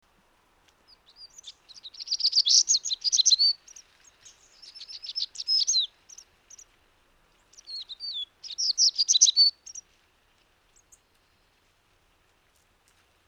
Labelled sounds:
Hermit Warbler (Setophaga occidentalis)
- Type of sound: song
- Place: Mary's Peak, Benton Co., Oregon, United States
- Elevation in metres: 1200
- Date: 2013-07-19 09:40
- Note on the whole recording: unstructured song in response to pishing from a male bird moving low (at times just off the ground) in dense coniferous forest that had been cut about 25 years previously